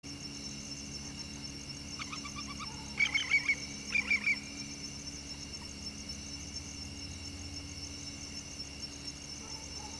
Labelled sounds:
Willet (Tringa semipalmata)
- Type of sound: call
- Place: Chomes, Puntarenas, Costa Rica
- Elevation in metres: 0
- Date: 2017-01-23 22:30